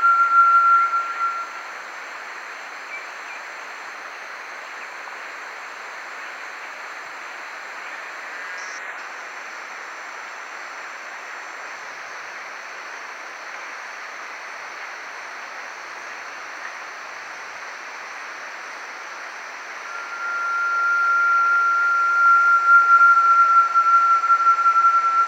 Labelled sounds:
Brazilian Tinamou (Crypturellus strigulosus)
- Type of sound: song